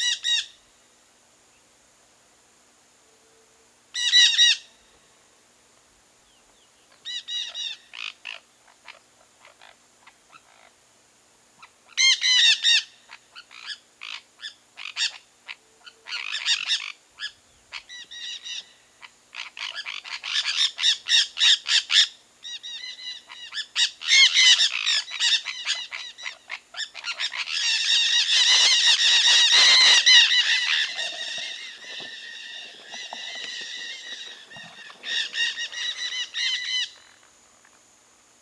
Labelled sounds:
Jandaya Parakeet (Aratinga jandaya)